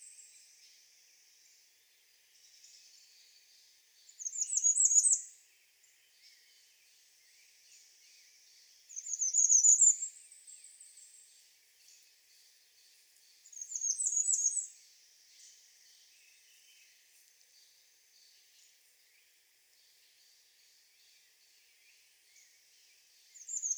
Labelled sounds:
Bay-breasted Warbler (Setophaga castanea)
- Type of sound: song